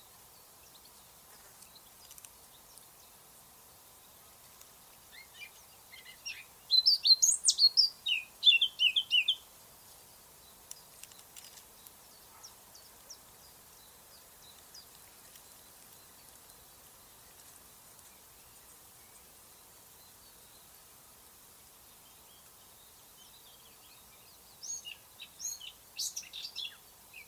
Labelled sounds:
Eurasian Blackcap (Sylvia atricapilla)
- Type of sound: song